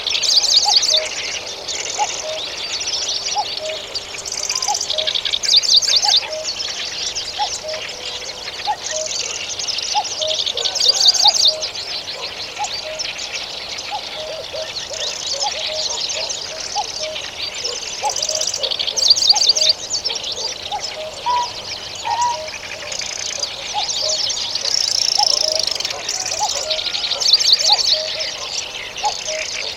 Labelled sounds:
Pallas's Grasshopper Warbler (Helopsaltes certhiola)